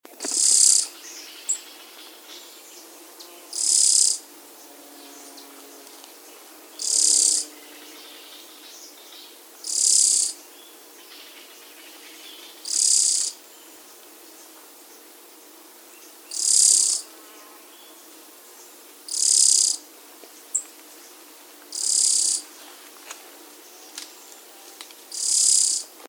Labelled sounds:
Crescent-chested Warbler (Oreothlypis superciliosa)
- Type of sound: song
- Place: Volcan de Fuego, E slope, Jalisco, Mexico
- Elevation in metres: 2800
- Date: 2001-02-17 10:05
- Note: Natural song 7m up in pine-oak forest